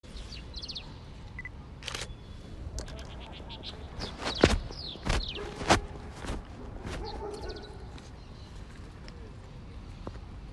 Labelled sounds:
Brown-chested Martin (Progne tapera)
- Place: Parque Centenario (near Buenos Aires), Comuna 6, Buenos Aires, Argentina
- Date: 2024-02-11 10:32